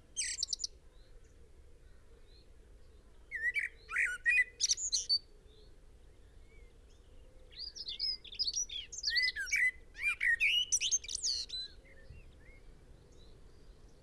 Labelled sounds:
Common Blackbird (Turdus merula)